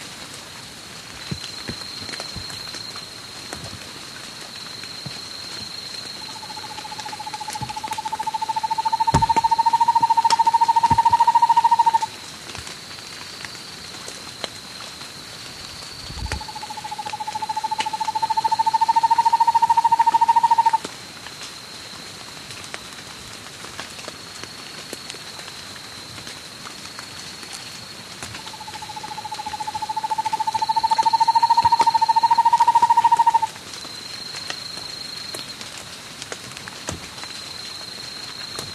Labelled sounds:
Buff-fronted Owl (Aegolius harrisii)
- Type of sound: song